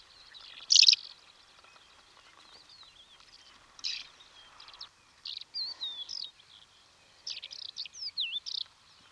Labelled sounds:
Mediterranean Short-toed Lark (Alaudala rufescens)
- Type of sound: call
- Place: Campo de Belchite (near Codo), Zaragoza, Aragon, Spain
- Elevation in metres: 260
- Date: 2022-05-18 06:00